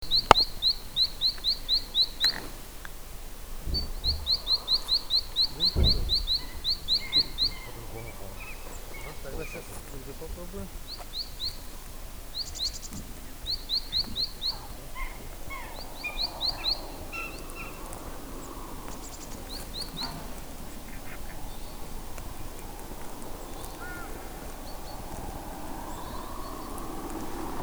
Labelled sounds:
Great Tit (Parus major)
- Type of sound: call-song
- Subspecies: major
- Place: Kilemarskiy rayon, Respublika Mariy El, Russian Federation
- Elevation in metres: 100
- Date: 2016-04-02 07:30
- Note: imitation of Sitta call